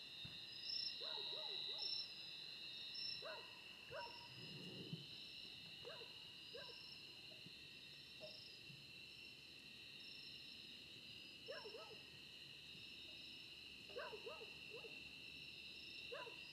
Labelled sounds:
Mottled Owl (Strix virgata)
- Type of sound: song